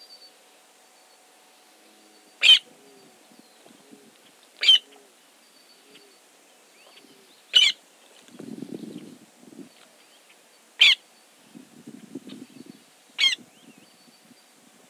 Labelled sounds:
Virginia Rail (Rallus limicola)
- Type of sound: call